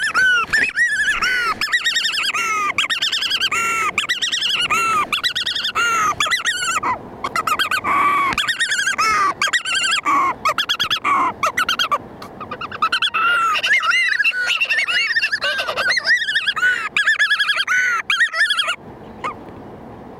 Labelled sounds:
Barolo Shearwater (Puffinus baroli)
- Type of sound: song
- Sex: female, male
- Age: adult
- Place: Selvagem Grande, Ilhas Selvagens, Portugal
- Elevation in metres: 100
- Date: 2016-04-01 22:08
- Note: Starting with female, later (together) with male, in the same crevice